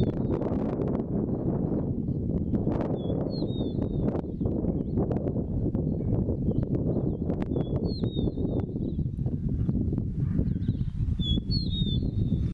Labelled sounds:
Rufous-naped Lark (Mirafra africana)
- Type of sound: call